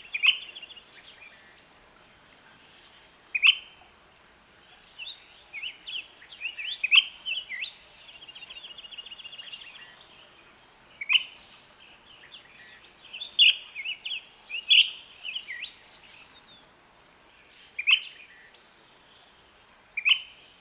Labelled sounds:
Ash-throated Flycatcher (Myiarchus cinerascens)
- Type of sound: call